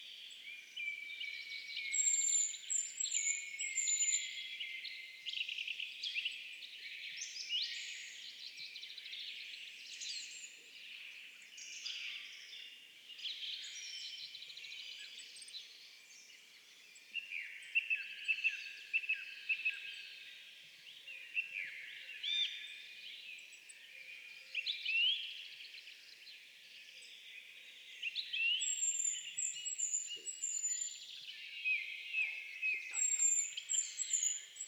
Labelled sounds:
Hazel Grouse (Tetrastes bonasia)
- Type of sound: song
- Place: Grande-Rivière Château, Jura, Bourgogne-Franche-Comté, France
- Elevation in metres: 1100
- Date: 2021-03-28 08:00